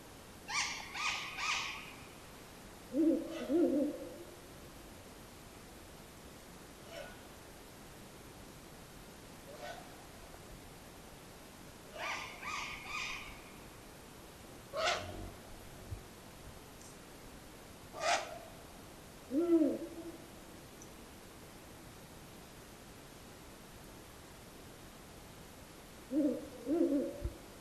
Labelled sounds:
Ural Owl (Strix uralensis)
- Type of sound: call
- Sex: female, male
- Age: juvenile
- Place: Krajcy, Liepieĺski rajon, Viciebskaja voblasć, Belarus
- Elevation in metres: 170
- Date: 2016-06-23 23:30
- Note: Birds stressed. The playback for the nightjar (monitoring) scared young bird of S. uralensis. Parents arrived at his call. The border between wet pine wood and moor